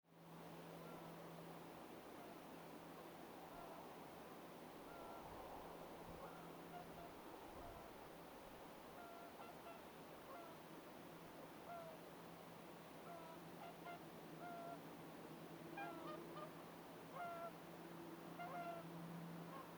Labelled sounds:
Whooper Swan (Cygnus cygnus)
- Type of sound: flight call
- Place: Isle of Skye Quarry, Holmfirth, West Yorkshire, England, United Kingdom
- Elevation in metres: 420
- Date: 2014-11-04 08:30
- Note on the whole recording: Calls from 10 birds flying east